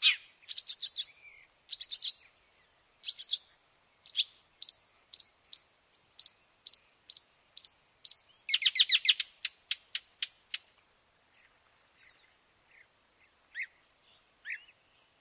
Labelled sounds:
Marsh Warbler (Acrocephalus palustris)